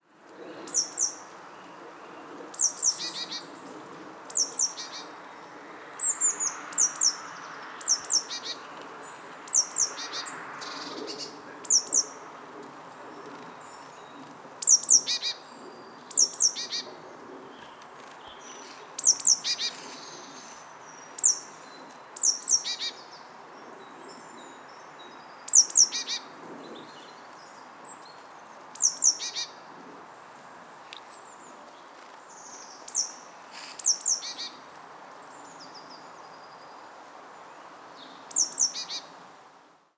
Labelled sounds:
Great Tit (Parus major)
- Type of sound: call
- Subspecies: major
- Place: Ballan-Miré, Indre-et-Loire, Centre, France
- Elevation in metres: 90
- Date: 2015-12-29 11:30
- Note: Mimicry of Marsh Tit's call. High-pass filtered (1000Hz, 6dB)